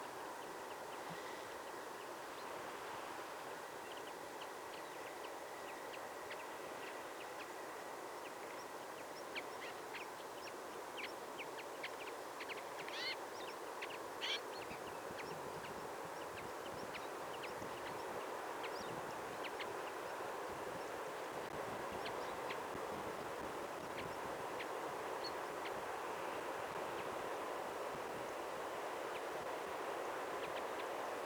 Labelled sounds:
Brambling (Fringilla montifringilla)
- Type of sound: call, flight call
- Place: Ouessant, Finistère, Bretagne, France
- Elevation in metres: 30
- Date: 2017-11-01 09:00